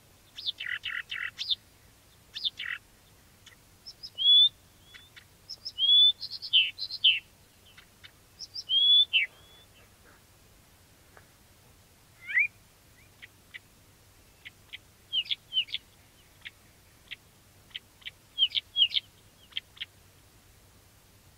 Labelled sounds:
Blyth's Reed Warbler (Acrocephalus dumetorum)